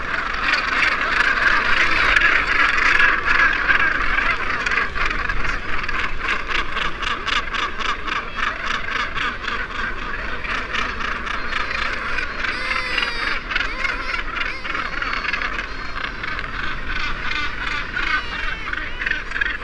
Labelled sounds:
Northern Gannet (Morus bassanus)